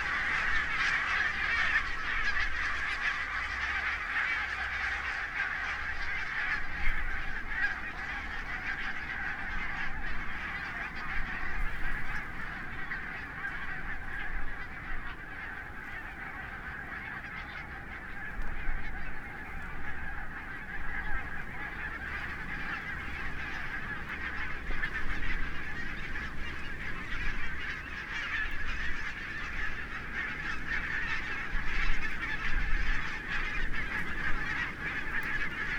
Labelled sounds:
Barnacle Goose (Branta leucopsis)